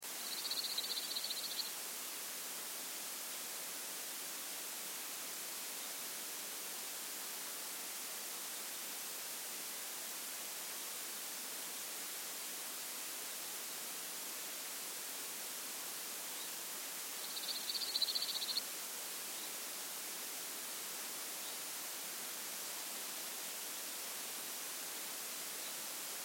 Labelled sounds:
Cirl Bunting (Emberiza cirlus)
- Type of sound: song
- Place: cevennes, France
- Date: 2010-08-03